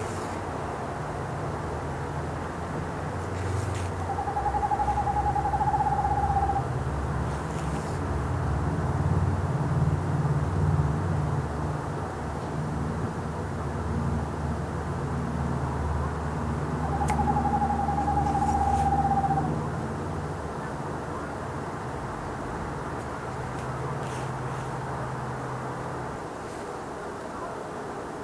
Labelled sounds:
Eastern Screech Owl (Megascops asio)
- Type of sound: call